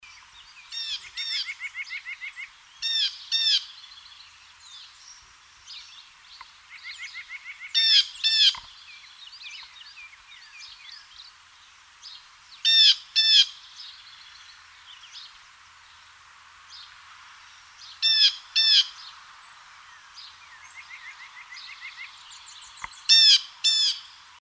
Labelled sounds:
Blue Jay (Cyanocitta cristata)
- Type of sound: call
- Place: Arburetum, Lexington, Fayette County, Kentucky, United States
- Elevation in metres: 320
- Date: 2015-05-05